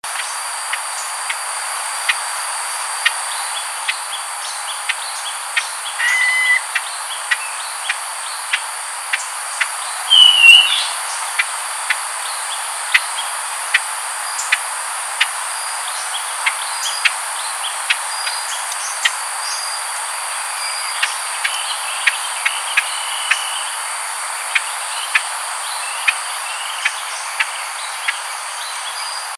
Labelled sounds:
Javan Black-capped Babbler (Pellorneum capistratum)
- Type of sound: call
- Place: Carita, Java, Indonesia
- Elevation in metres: 100
- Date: 2009-07-20